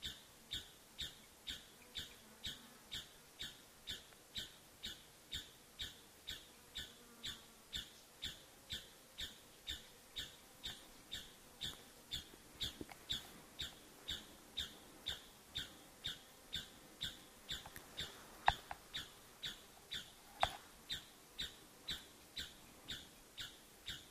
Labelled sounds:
Neblina Tapaculo (Scytalopus altirostris)
- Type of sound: song